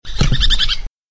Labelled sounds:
Checkered Woodpecker (Veniliornis mixtus)
- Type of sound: song
- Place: Leopoldo de Bulhões - Goiás, Brazil
- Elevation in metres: 1060
- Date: 2009-05-25 08:30
- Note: Canto de advertência da fêmea em fragmento de cerrado com depósitos de lixo humano da cidade de Leopoldo de Bulhôes